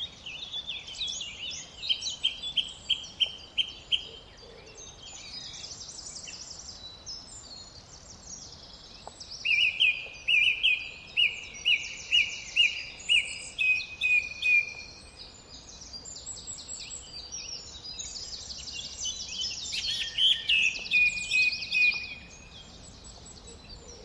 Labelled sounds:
Song Thrush (Turdus philomelos)
- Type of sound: song